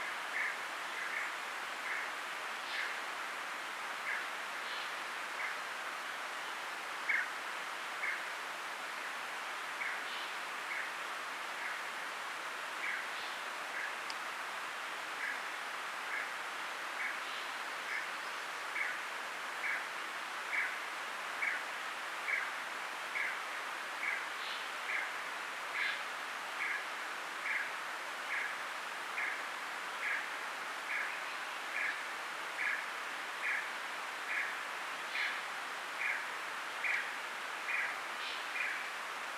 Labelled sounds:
Tawny-breasted Tinamou (Nothocercus julius)
- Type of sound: Song